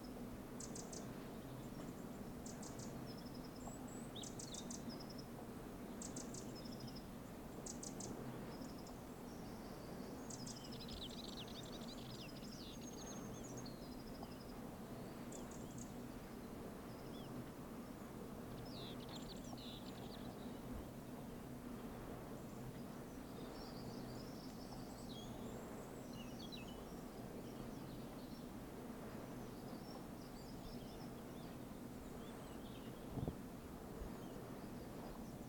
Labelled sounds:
Dartford Warbler (Curruca undata)
- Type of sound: song